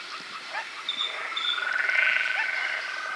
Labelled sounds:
Little Crake (Zapornia parva)
- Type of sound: alarm call, call
- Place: Rogliano, Haute-Corse, Corse, France
- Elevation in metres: 0
- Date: 2019-04-11 21:00